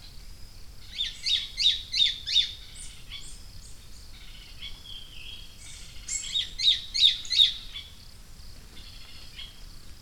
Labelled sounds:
Orange-eyed Thornbird (Phacellodomus erythrophthalmus)
- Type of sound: ID certainty 100%. (Archiv. tape 322 side B track 5 seq. A)